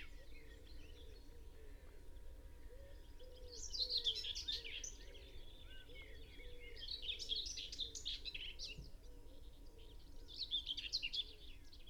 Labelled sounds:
Common Whitethroat (Curruca communis)
- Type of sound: song